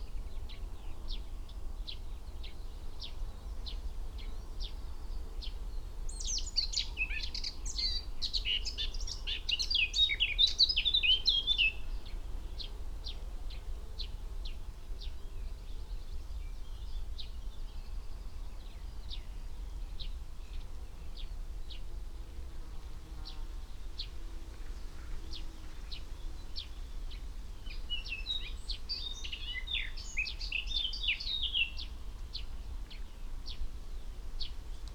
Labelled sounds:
Eurasian Blackcap (Sylvia atricapilla)
- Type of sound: song